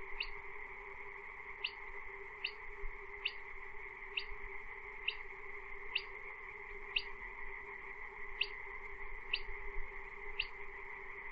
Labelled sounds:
Spotted Crake (Porzana porzana)
- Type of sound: song